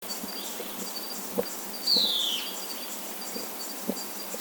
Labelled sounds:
Euler's Flycatcher (Lathrotriccus euleri)
- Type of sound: call
- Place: Monte Alegre, Telêmaco Borba, Paraná, Brazil
- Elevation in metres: 850
- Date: 2015-03-01 07:00
- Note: FCF01384 - Fonoteca Casa da Floresta